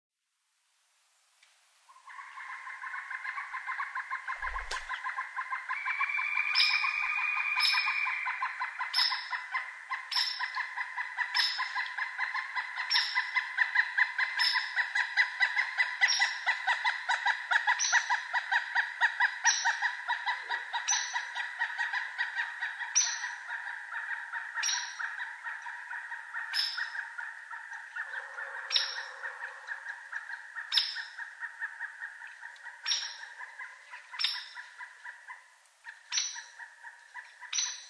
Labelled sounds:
Pileated Woodpecker (Dryocopus pileatus)
- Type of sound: call, flight call
- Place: Flatside Wilderness Area, Arkansas, United States
- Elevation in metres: 250
- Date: 2016-11-13 06:30
- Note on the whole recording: Recording was real time (no sections cut out), but did filter out some low frequency noise of distant motor vehicles and low-freq. rumble. Recorded in forest (wilderness area) near trees that had evidence of woodpecker foraging. The same morning had several sightings of pileated woodpeckers in this location. Temperature was about 38 deg F., clear morning